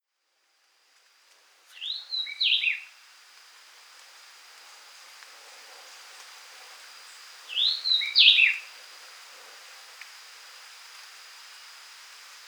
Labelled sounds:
Speckle-breasted Wren (Pheugopedius sclateri)
- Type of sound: song
- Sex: male
- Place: Hotel Tinamú Birding Nature Reserve, Colombia
- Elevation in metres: 1200
- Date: 2022-07-09 07:30